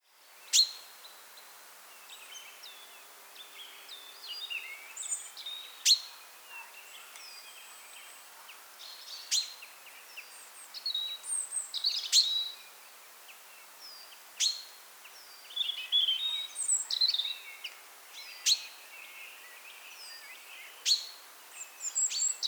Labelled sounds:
Common Chaffinch (Fringilla coelebs)
- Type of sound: call
- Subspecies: coelebs
- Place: Fridefont, Cantal, Auvergne Rhône-Alpes, France
- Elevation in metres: 800
- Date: 2016-03-21 17:35